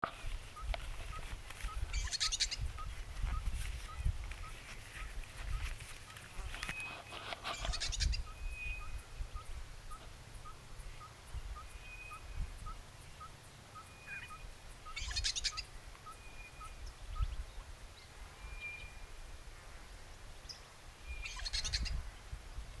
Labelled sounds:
Gurney's Sugarbird (Promerops gurneyi)
- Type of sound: call
- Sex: male
- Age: adult
- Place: Hwiti Mountain, Haernertsburg, Limpopo, South Africa
- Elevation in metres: 1800
- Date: 2020-03-11 11:30